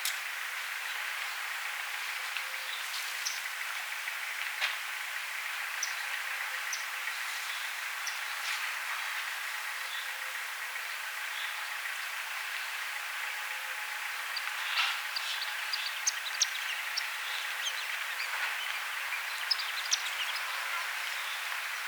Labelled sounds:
Indian Silverbill (Euodice malabarica)